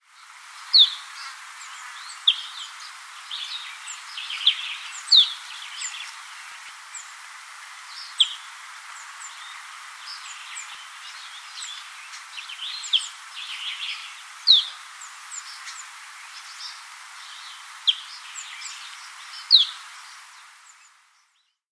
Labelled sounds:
Amethyst Sunbird (Chalcomitra amethystina)
- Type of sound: call
- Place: Port Alfred, Eastern Cape, South Africa
- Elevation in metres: 0
- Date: 2017-02-02 14:06
- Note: Bird calling from a suburban garden